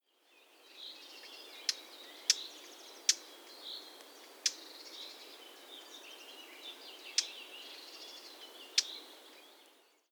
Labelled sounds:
Eurasian Blackcap (Sylvia atricapilla)
- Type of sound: call
- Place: ROD Browarnik (near Tychy), Tychy, śląskie, Poland
- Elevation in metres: 260
- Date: 2020-04-26 18:35